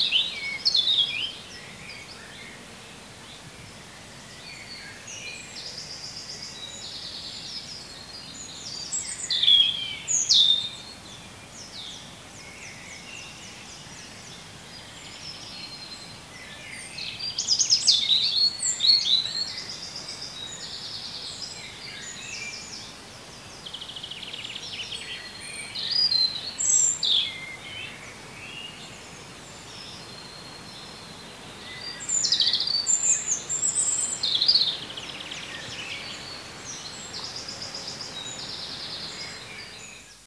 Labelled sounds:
European Robin (Erithacus rubecula)
- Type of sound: song